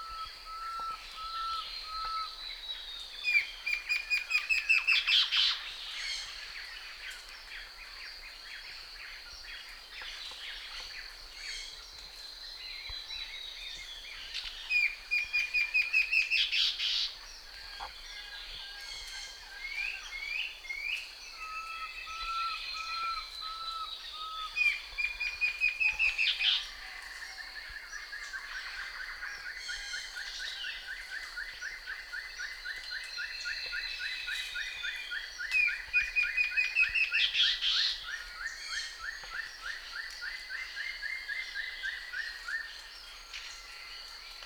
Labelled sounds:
Spix's Warbling Antbird (Hypocnemis striata)
- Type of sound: song